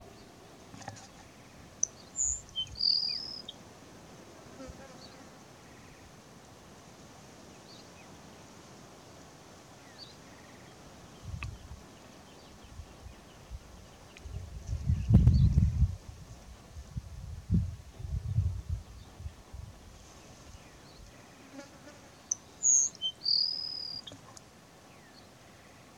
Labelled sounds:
Grassland Sparrow (Ammodramus humeralis)
- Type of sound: song
- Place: La Paquita, San Justo, Córdoba, Argentina
- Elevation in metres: 100
- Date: 2017-09-17 11:30
- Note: Que especie se escucha a los 3" y 23". Muchas gracias